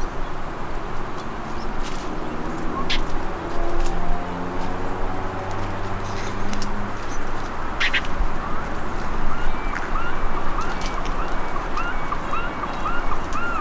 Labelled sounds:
Bewick's Wren (Thryomanes bewickii)